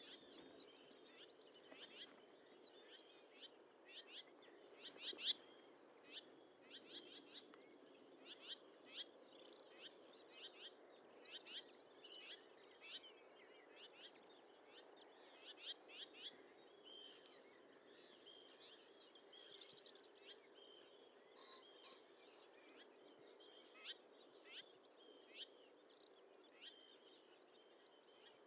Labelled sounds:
Common Whitethroat (Curruca communis)